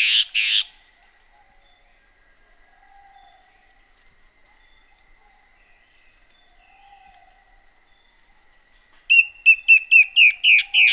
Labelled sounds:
Imeri Warbling Antbird (Hypocnemis flavescens)
- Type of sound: song